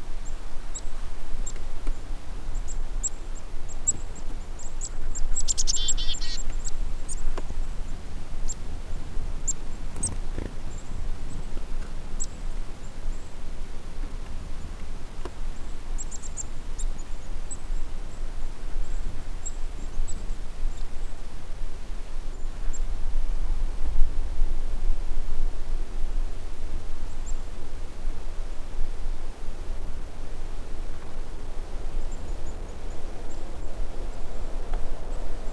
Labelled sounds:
Black-capped Chickadee (Poecile atricapillus)
- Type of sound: call